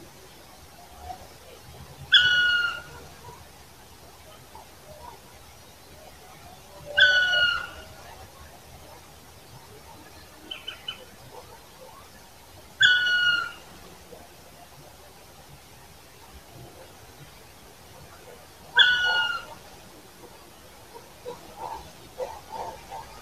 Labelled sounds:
Black Woodpecker (Dryocopus martius)